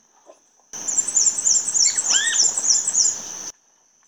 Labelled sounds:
Black-and-white Warbler (Mniotilta varia)
- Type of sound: aberrant, song
- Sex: male
- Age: adult
- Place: Cabure (near El Ramonal), Petit, Falcón, Venezuela
- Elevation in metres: 850
- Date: 2021-02-21 08:00